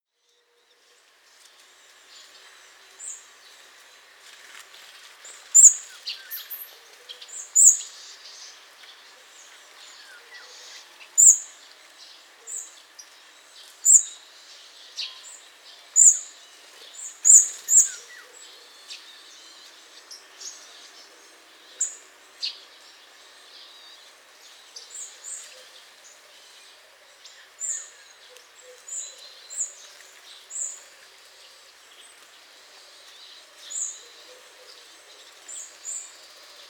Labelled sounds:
Hawfinch (Coccothraustes coccothraustes)
- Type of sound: call
- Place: Pusztaeldorado (near Tiszagyenda), Tiszafüred District, Jász-Nagykun-Szolnok, Hungary
- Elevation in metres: 80
- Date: 2021-07-14 6:41